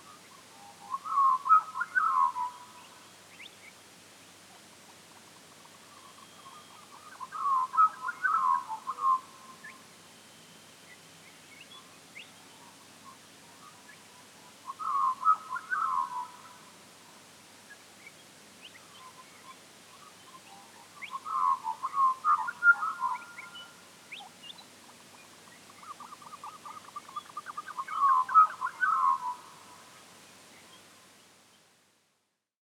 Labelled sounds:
Australian Magpie (Gymnorhina tibicen)
- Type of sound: song